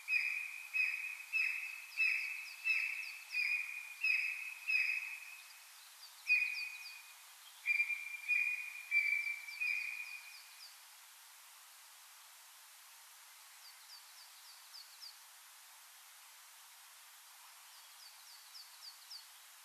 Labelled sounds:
Lesser Spotted Eagle (Clanga pomarina)
- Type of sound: call